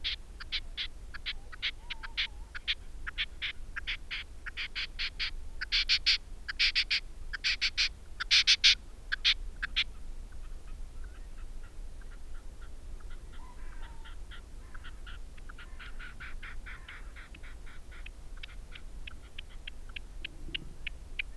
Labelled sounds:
Red-legged Partridge (Alectoris rufa)